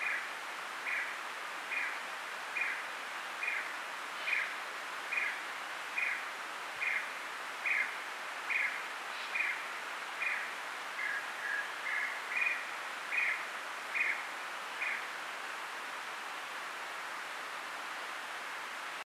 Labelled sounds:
Tawny-breasted Tinamou (Nothocercus julius)
- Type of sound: Song